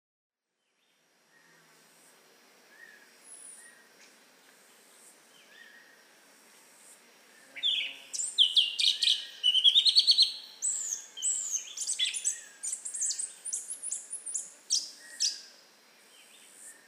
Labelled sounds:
Yellow-legged Thrush (Turdus flavipes)
- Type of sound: song
- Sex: male
- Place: Intervales State Park. Carmo road, Brazil
- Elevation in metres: 900
- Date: 2013-12-27 11:00